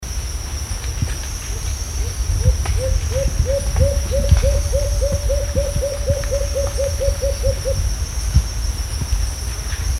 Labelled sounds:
Yellow-bibbed Fruit Dove (Ptilinopus solomonensis)
- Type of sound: song
- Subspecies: solomonensis
- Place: Baranaigasi Ridge, Makira, Solomon Islands
- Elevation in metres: 900
- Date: 2006-11-30 09:35
- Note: Not seen. Tape ref. A 277